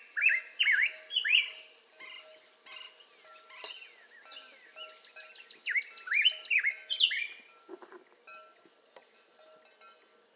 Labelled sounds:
Yellow Grosbeak (Pheucticus chrysopeplus)